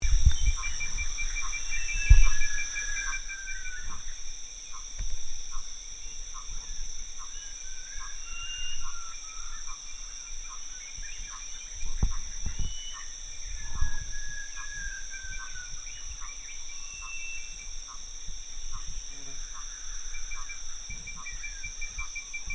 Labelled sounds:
Red-tailed Bristlebill (Bleda syndactylus)
- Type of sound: song
- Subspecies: syndactylus
- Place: Chimpanzee Camp, Korup National Park, Cameroon
- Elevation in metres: 160
- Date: 2015-03-08 09:00
- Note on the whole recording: Singing from the understory in more open primary rainforest